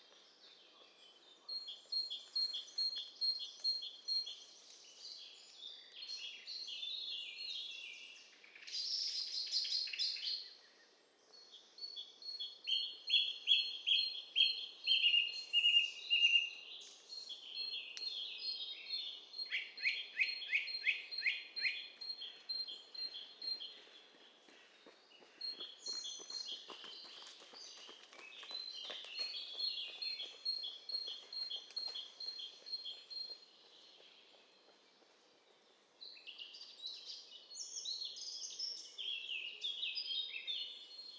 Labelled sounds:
Song Thrush (Turdus philomelos)